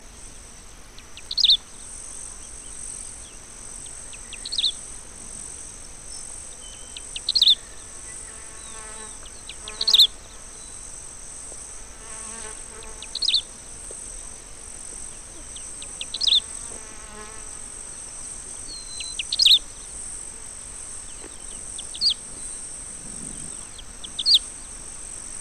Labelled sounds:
Wedge-tailed Grass Finch (Emberizoides herbicola)
- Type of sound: song
- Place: Gran Sabana southern side, Bolivar 800 -, Venezuela
- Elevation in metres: 1000
- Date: 2002-07-28 08:30